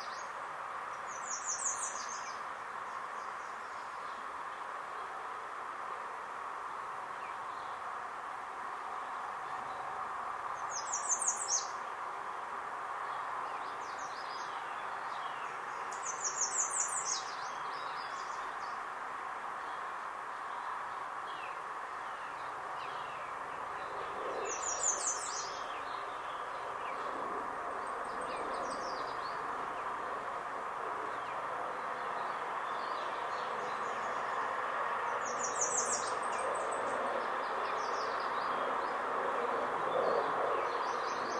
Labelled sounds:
American Redstart (Setophaga ruticilla)